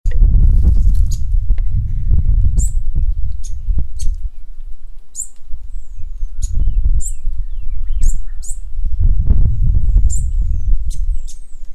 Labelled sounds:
Metallic-green Tanager (Tangara labradorides)
- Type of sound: call
- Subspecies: labradorides
- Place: El 18, Valle del Cauca, Colombia
- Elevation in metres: 2000
- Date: 2017-02-18 07:30